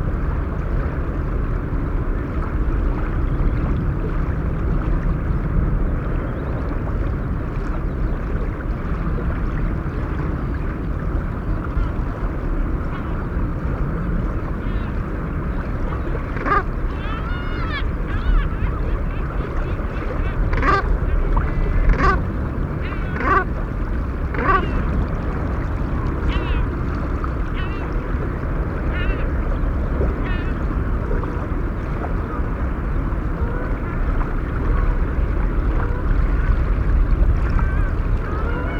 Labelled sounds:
Brant Goose (Branta bernicla)
- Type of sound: call